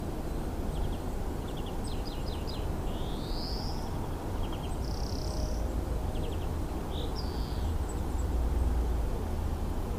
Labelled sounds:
European Greenfinch (Chloris chloris)
- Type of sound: song
- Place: Hobro, Mariagerfjord Municipality, North Denmark Region, Denmark
- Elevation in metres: 20
- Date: 2022-08-09 06:41